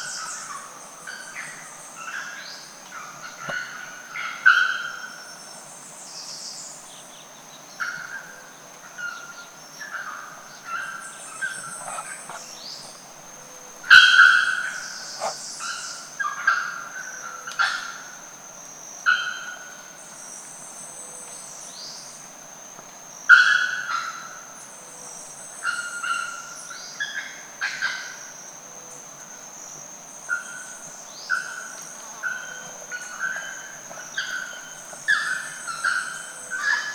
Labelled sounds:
Bare-throated Bellbird (Procnias nudicollis)
- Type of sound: song